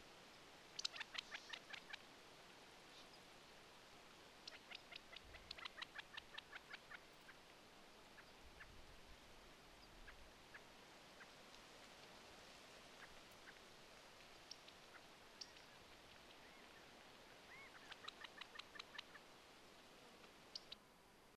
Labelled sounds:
California Quail (Callipepla californica)